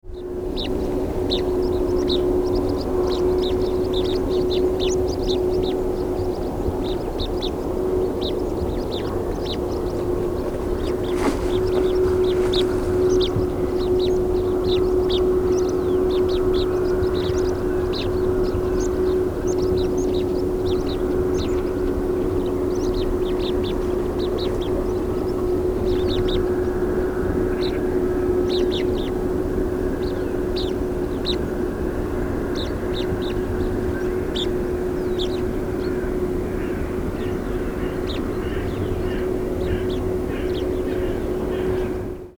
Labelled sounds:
Richard's Pipit (Anthus richardi)
- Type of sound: flight call
- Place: Mas Chauvet / ISTRES, France
- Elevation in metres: 30
- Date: 2011-12-09 09:00